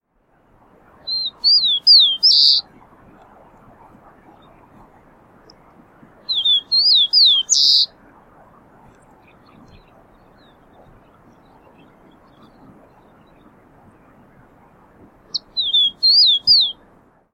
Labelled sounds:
Rufous-collared Sparrow (Zonotrichia capensis)
- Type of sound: song
- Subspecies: australis
- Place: Baños Colina, Chile
- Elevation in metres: 2700
- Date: 2013-12-07 08:29